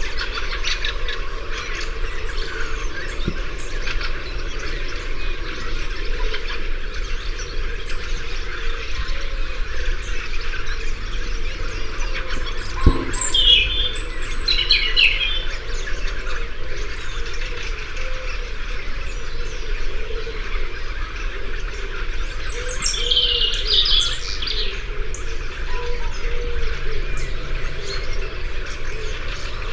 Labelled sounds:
Fieldfare (Turdus pilaris)